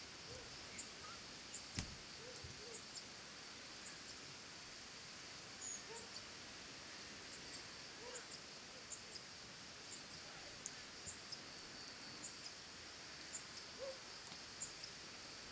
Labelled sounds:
Mediterranean Flycatcher (Muscicapa tyrrhenica)
- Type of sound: call